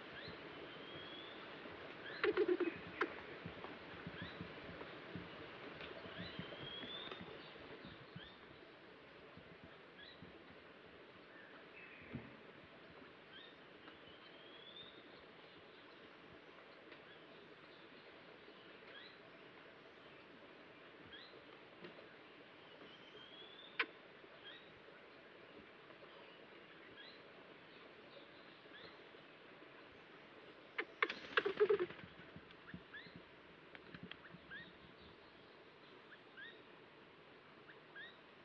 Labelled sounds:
Andean Motmot (Momotus aequatorialis)
- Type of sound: call